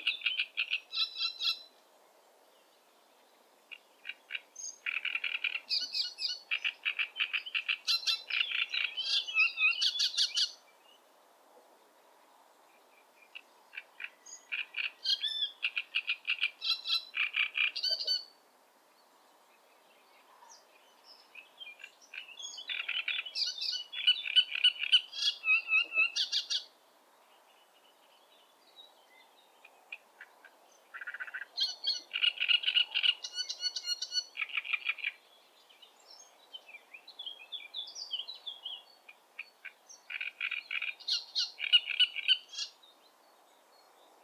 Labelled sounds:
Great Reed Warbler (Acrocephalus arundinaceus)
- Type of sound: song